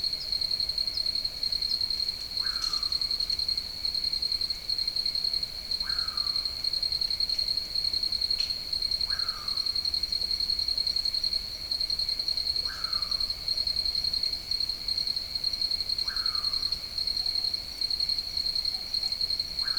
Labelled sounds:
Ocellated Poorwill (Nyctiphrynus ocellatus)
- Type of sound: song